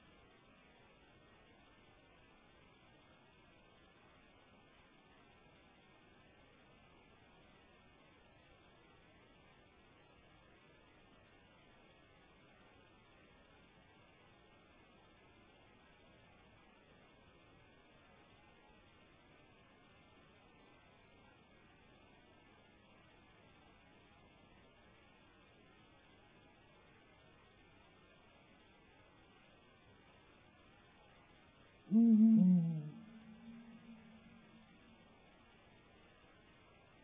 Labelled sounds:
Blakiston's Fish Owl (Bubo blakistoni)
- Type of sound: duet